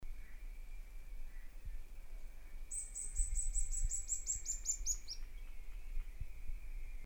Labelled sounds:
Spotted Barbtail (Premnoplex brunnescens)
- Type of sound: song
- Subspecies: coloratus
- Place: Cebolletas, Sierra Nevada de Santa Marta, Ciénaga, Magdalena, Colombia
- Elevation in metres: 2588
- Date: 2015-12-14 14:00